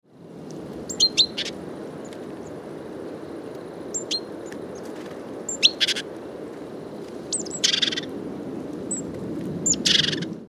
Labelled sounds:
Great Tit (Parus major)
- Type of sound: call
- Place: Viernheimer Heide, Germany
- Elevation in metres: 98
- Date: 2010-09-04 18:35
- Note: Recording Equipment:Telinga Pro 7, Tascam HDP2